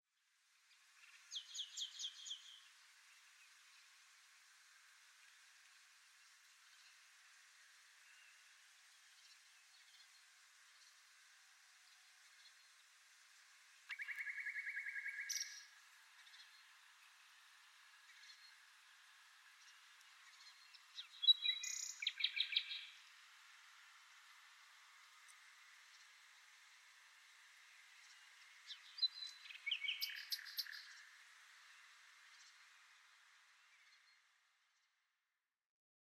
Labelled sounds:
Common Nightingale (Luscinia megarhynchos)
- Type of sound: song
- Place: Sítio de Cabanas, São Vicente, Braga, Braga, Portugal
- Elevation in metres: 150
- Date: 2021-06-23 09:59